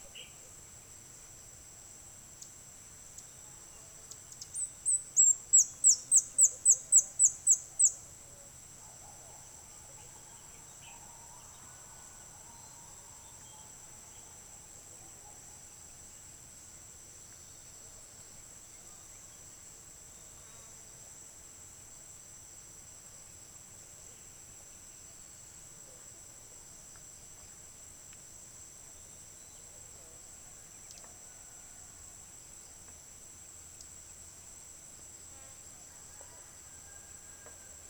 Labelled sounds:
Red-keeled Flowerpecker (Dicaeum australe)
- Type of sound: song